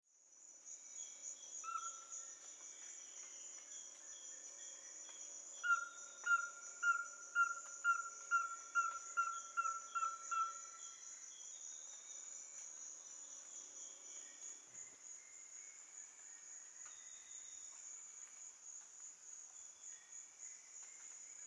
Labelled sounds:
Rusty-belted Tapaculo (Liosceles thoracicus)
- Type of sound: song
- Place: Tupana lodge, Amazonas, Brazil
- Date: 2009-07-12